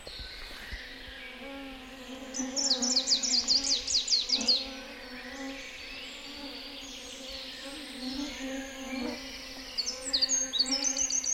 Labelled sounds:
Greenish Warbler (Phylloscopus trochiloides)
- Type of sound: song
- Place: Hajnówka, hajnowski, podlaskie, Poland
- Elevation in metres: 160
- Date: 2017-05-29 5:30